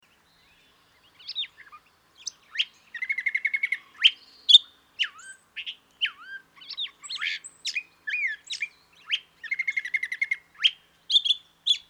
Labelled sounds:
Ocellated Thrasher (Toxostoma ocellatum)
- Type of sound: song
- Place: Monte Alban, Oaxaca, Mexico
- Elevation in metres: 1900
- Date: 2013-04-03 09:00
- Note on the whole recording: natural vocalization; song from a bird sitting in the open near the top of a 2m high bush in dense dry thorn scrub. Upon closer approach the bird dropped to the ground and ran away